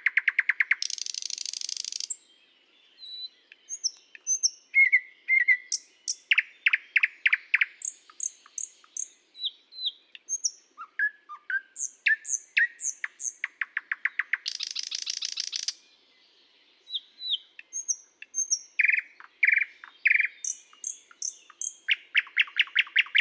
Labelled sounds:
Thrush Nightingale (Luscinia luscinia)
- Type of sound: song